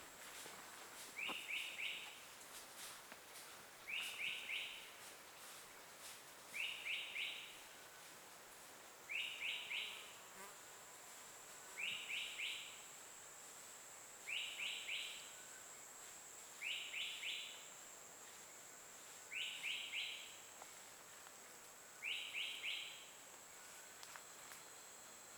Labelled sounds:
Dusky Long-tailed Cuckoo (Cercococcyx mechowi)
- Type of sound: call, song
- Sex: male
- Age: adult
- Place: Lobeke National park, Petite Savana, platform, Cameroon
- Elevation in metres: 420
- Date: 2019-03-14 09:30
- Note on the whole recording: Heard on forest interior mainly from canopy. Usuallay close to the places where the gorillas rest